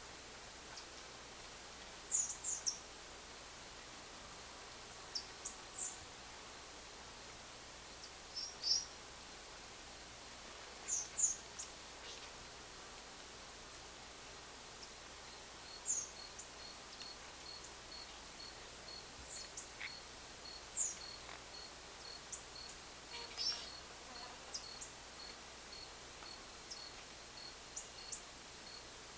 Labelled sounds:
Black-capped Tanager (Stilpnia heinei)
- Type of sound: call